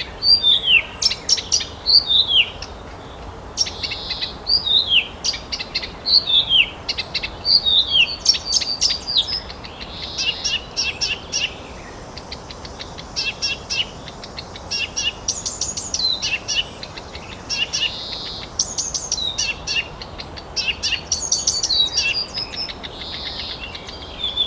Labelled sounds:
Blyth's Reed Warbler (Acrocephalus dumetorum)
- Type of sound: song